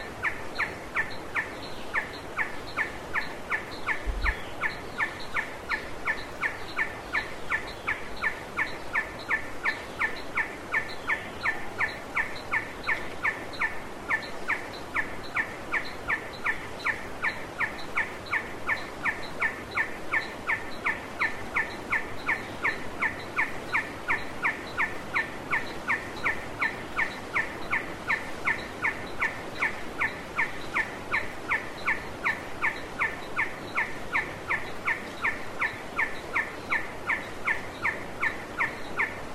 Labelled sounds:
Rufous-vented Tapaculo (Scytalopus femoralis)
- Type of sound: song